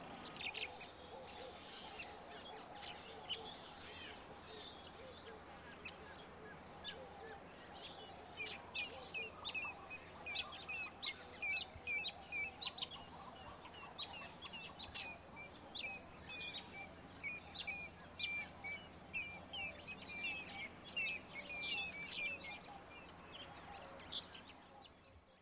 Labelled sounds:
Speckle-fronted Weaver (Sporopipes frontalis)
- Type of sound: call
- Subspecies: frontalis
- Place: Boromo, Boucle du Mouhoun Region, Burkina Faso
- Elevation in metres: 240
- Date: 2017-10-19 17:00
- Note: A few birds calling from a big bush